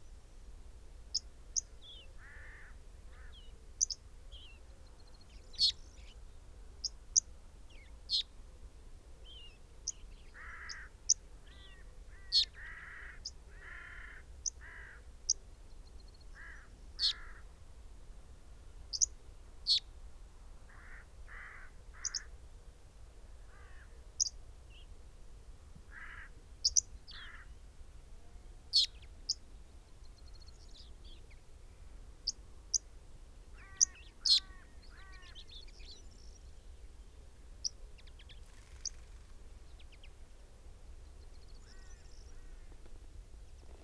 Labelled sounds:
Corn Bunting (Emberiza calandra)
- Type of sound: call